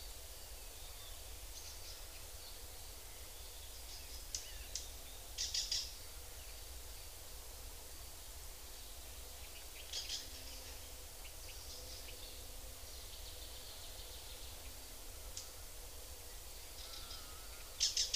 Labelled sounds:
Sardinian Warbler (Curruca melanocephala)
- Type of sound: call